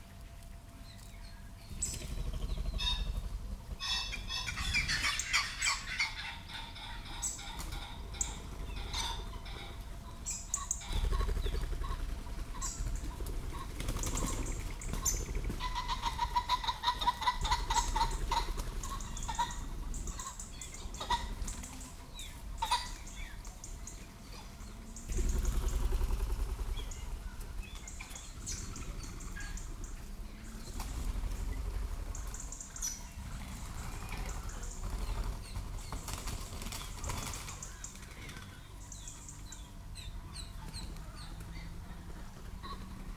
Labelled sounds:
Common Pheasant (Phasianus colchicus)
- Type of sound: call, flight call, wing beats
- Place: Ryedale District (near West Lutton), North Yorkshire, England, United Kingdom
- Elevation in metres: 100
- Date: 2017-11-04 16:48